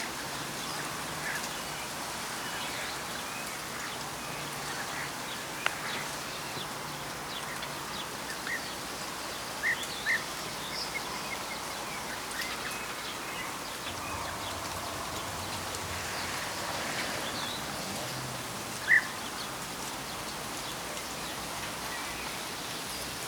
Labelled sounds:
European Bee-eater (Merops apiaster)
- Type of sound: call, flight call
- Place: Santa Maria (near Tavira), Tavira, Faro, Portugal
- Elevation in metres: 10
- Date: 2019-05-10 18:10